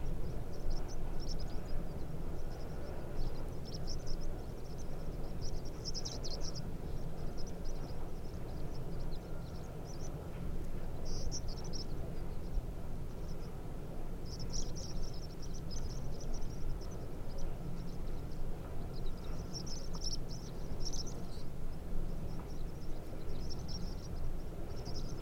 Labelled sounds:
Grey-crowned Rosy Finch (Leucosticte tephrocotis)